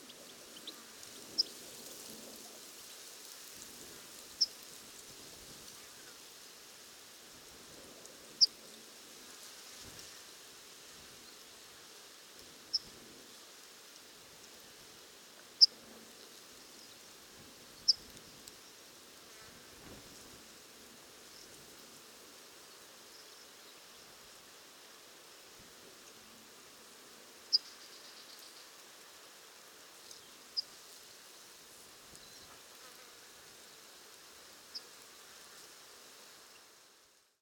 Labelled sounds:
Corn Bunting (Emberiza calandra)
- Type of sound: call